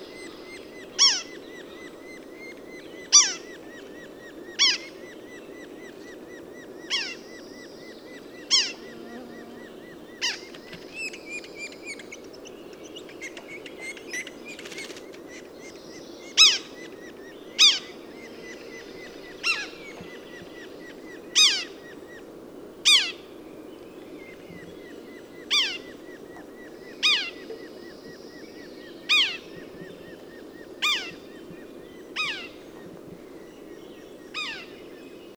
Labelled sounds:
Red-naped Sapsucker (Sphyrapicus nuchalis)
- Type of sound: call